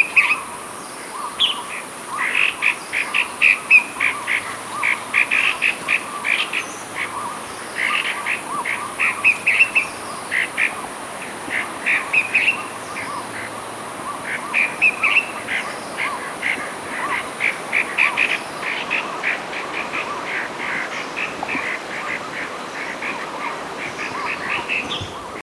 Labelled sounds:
Flavescent Bulbul (Pycnonotus flavescens)
- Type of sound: call